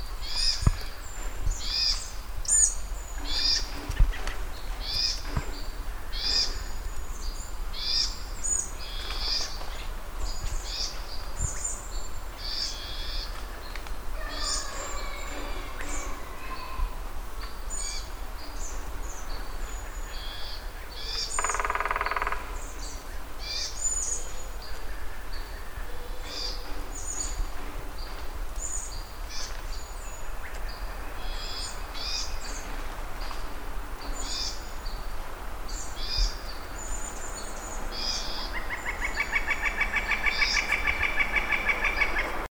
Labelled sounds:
American Robin (Turdus migratorius)
- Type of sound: call